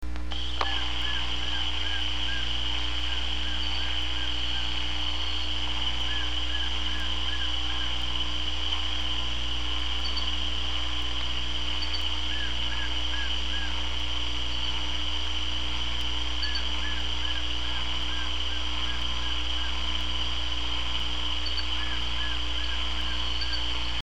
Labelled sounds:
Variable Antshrike (Thamnophilus caerulescens)
- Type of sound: song
- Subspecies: pernambucensis
- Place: Mata de Aldeia, Camaragibe, Pernambuco, Brazil
- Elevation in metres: 80
- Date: 2004-06-05 5:30